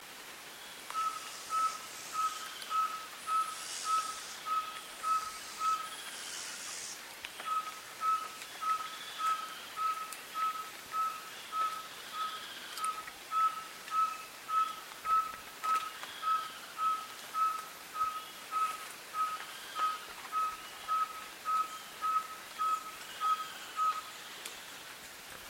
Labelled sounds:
Yungas Pygmy Owl (Glaucidium bolivianum)
- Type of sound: song
- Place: ECOAN Lodge, Abra Patricia, San Martin, Peru
- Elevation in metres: 2000
- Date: 2014-09-07 05:50
- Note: Below the lodge in good temperate forest. Along the Owlet trail at about 2100 m. Seen high up in a big tree